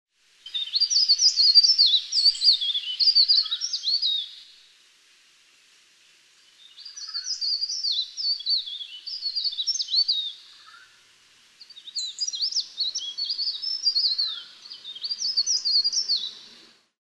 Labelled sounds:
Mountain Leaf Warbler (Phylloscopus trivirgatus)
- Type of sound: song
- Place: Mount Kinabalu lower slopes, Sabah, Borneo, Malaysia
- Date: 2017-02-04 10:00
- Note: Or Black-capped White-eye??